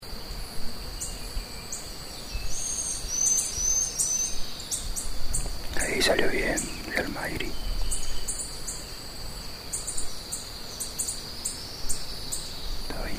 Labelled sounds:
Buff-banded Tyrannulet (Mecocerculus hellmayri)
- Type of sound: song
- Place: A 2 km al W de El Monolito, límite del PN Calilegua, Jujuy, Argentina
- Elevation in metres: 1900
- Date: 2013-01-29 10:30